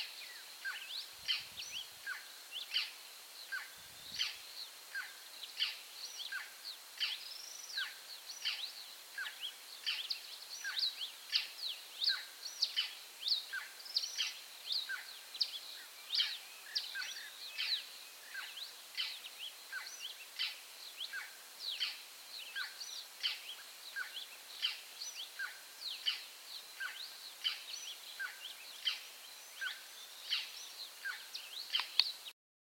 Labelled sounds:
Scarlet-throated Tanager (Compsothraupis loricata)
- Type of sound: song